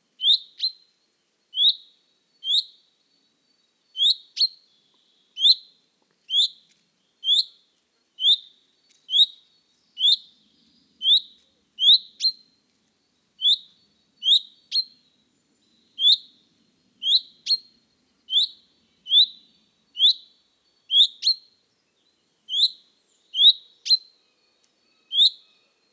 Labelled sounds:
Common Chaffinch (Fringilla coelebs)